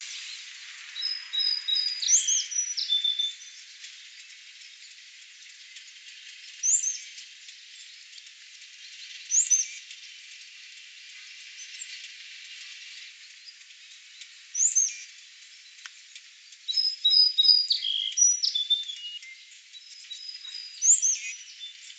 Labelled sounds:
Tufted Titmouse (Baeolophus bicolor)
- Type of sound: call
- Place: Heiskell, Anderson County, Tennessee, United States
- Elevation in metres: 300
- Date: 2016-04-08 17:00
- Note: The recording was noise reduced and edited to exclude traffic noise. High-pass filter set at 2100 Hz. Titmouse is two-note call at ~ 2-, 6.5-, 9.5-, etc., marks